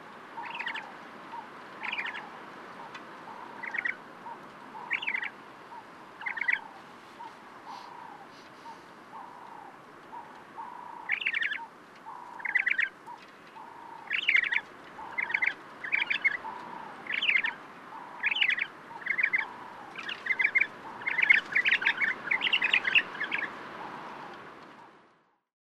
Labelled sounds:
Pale-winged Starling (Onychognathus nabouroup)
- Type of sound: song